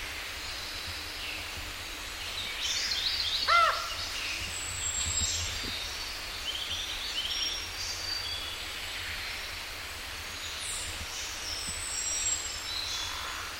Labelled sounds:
Spot-tailed Sparrowhawk (Accipiter trinotatus)
- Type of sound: call